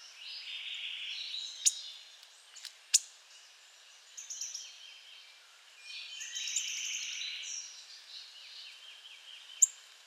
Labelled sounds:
Red-headed Tanager (Piranga erythrocephala)
- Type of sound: call
- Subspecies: candida
- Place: Reserva Ecológica Sierra de San Juan--La Noria, Nayarit, Mexico
- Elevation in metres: 1400
- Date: 2019-04-24 08:11
- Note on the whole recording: hard chips and twitters from a female-plumaged bird, another in the background; includes the rather patterned multi-note calls at 0:59 and 1:09